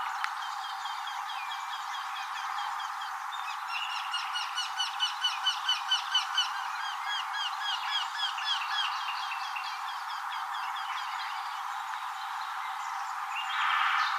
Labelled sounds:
Eurasian Wryneck (Jynx torquilla)
- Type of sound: song